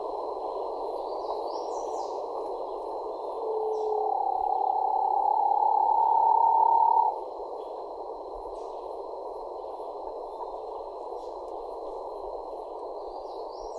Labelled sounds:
White-breasted Tapaculo (Eleoscytalopus indigoticus)
- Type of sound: call
- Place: Salseiro, Vidal Ramos, Santa Catarina, Brazil
- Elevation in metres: 450
- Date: 2010-12-17